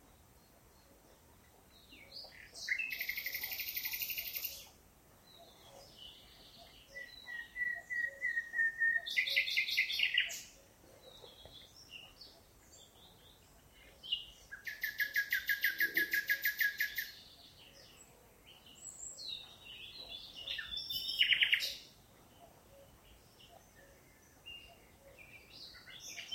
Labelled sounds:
Common Nightingale (Luscinia megarhynchos)